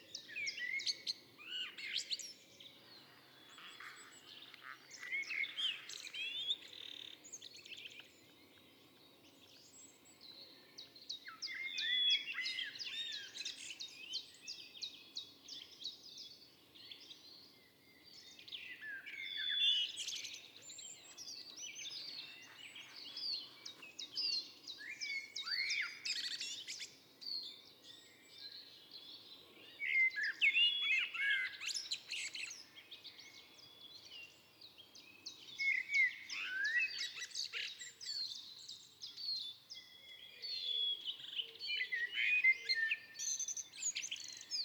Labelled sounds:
Common Blackbird (Turdus merula)
- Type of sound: song
- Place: Helgøya, Ringsaker, Hedmark, Norway
- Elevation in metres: 280
- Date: 2024-05-01 12:08